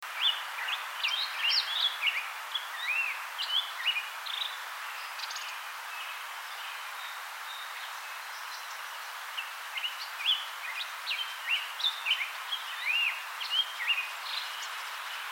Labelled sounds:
Black-headed Grosbeak (Pheucticus melanocephalus)
- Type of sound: song
- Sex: male
- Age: adult
- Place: 2310 North Wygant Street, North Portland, Multnomah County, Oregon, United States
- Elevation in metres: 60
- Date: 2019-05-02 08:13